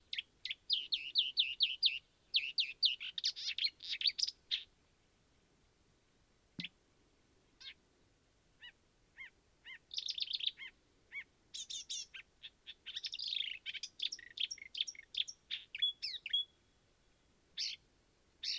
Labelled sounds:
Marsh Warbler (Acrocephalus palustris)
- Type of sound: song
- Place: Hålanda, Ale Municipality, Västra Götaland County, Sweden
- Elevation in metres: 50
- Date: 2011-06-11 23:30